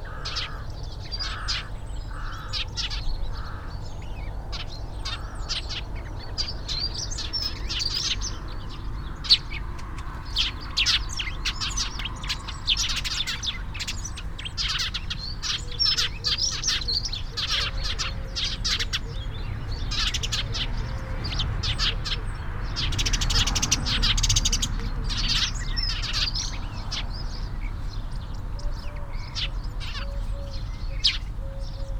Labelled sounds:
Eurasian Tree Sparrow (Passer montanus)
- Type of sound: call